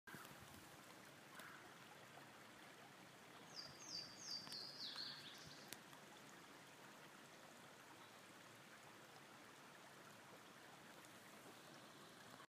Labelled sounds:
Louisiana Waterthrush (Parkesia motacilla)
- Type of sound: song
- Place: Harrison (near Natrona Heights), Allegheny County, Pennsylvania, United States
- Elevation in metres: 320
- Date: 2015-04-26 13:00